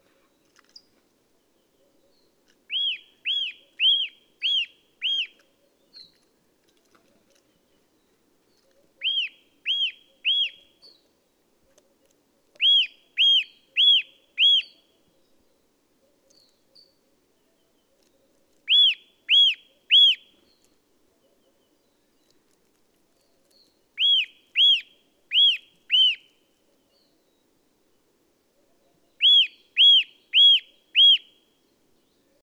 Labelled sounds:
Eurasian Nuthatch (Sitta europaea)
- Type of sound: call